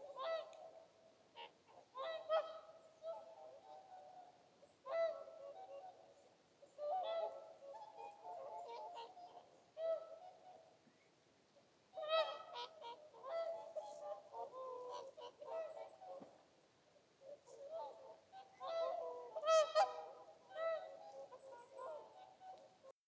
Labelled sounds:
Whooper Swan (Cygnus cygnus)
- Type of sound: call